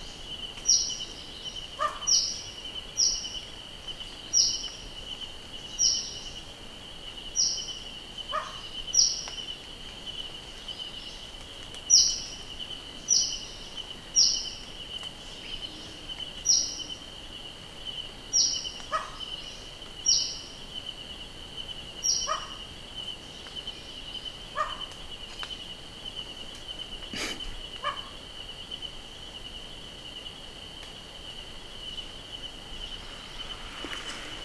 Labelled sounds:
Streaked Bowerbird (Amblyornis subalaris)
- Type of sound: imitation